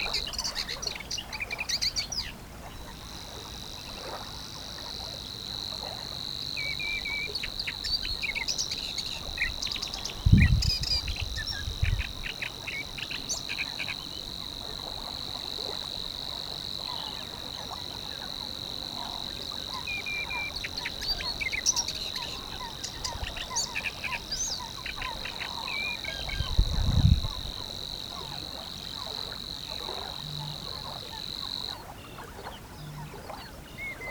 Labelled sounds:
Moustached Warbler (Acrocephalus melanopogon)
- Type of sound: song